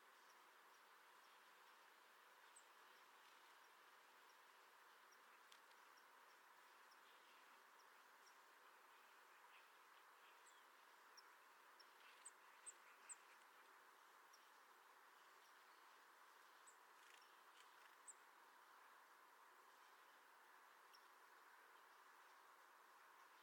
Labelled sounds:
Great Tit (Parus major)